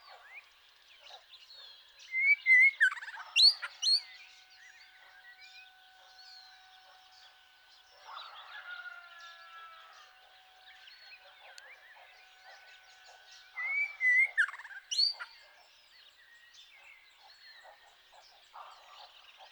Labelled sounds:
Blue Mockingbird (Melanotis caerulescens)
- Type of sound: song